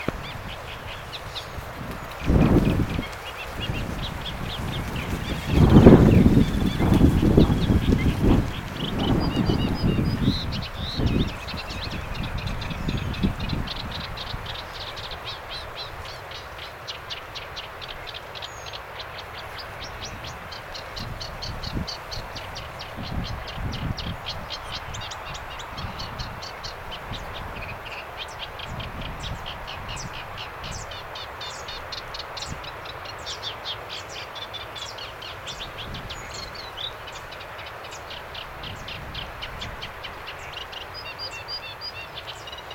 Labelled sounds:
African Reed Warbler (Acrocephalus baeticatus)
- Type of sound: song
- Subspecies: ambiguus
- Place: Dar Bouazza, Casablanca-Settat, Morocco
- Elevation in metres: 0
- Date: 2022-05-03 08:00